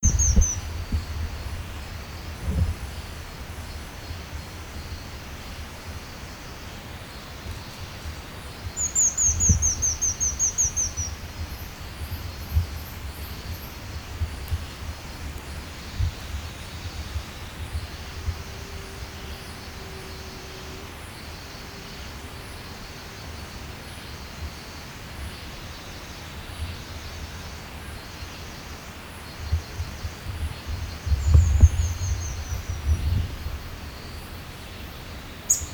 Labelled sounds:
Pin-tailed Manakin (Ilicura militaris)
- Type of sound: song
- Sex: female
- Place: State Park Serra do Brigadeiro, Araponga, Minas Gerais, Brazil
- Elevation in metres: 1300
- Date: 2021-12-19 10:53